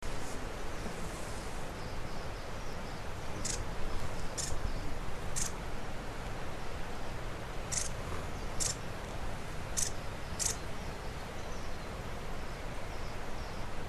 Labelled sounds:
Black-thighed Puffleg (Eriocnemis derbyi)
- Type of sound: call
- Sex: female
- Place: Hotel Termales del Ruiz, Colombia
- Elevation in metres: 3400
- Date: 2013-02-08 11:30
- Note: Calls from a female feeding at flowers